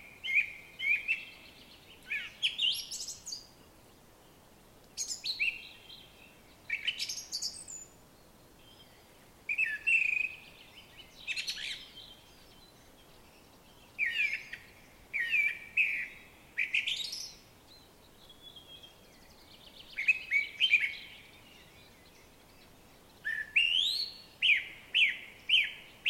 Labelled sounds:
Song Thrush (Turdus philomelos)
- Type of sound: song